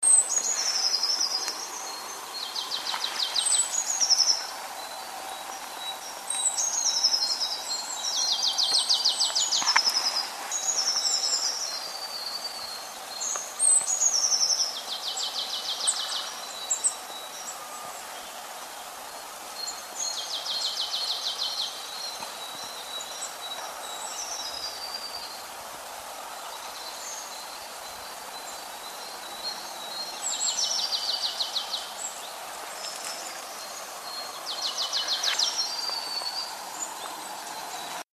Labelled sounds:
Eurasian Blue Tit (Cyanistes caeruleus)
- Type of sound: song
- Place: Königstuhl Heidelberg, Germany
- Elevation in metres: 550
- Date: 2019-02-20 15:14